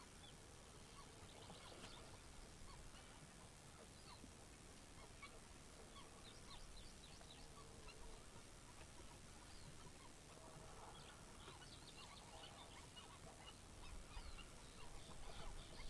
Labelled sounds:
Pink-backed Pelican (Pelecanus rufescens)
- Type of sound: call